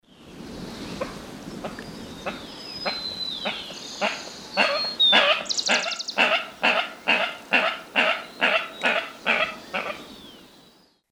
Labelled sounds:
Andean Coot (Fulica ardesiaca)
- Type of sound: alarm call, call
- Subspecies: atrura
- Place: Chimborazo: Laguna de Colta, Ecuador
- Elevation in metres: 3300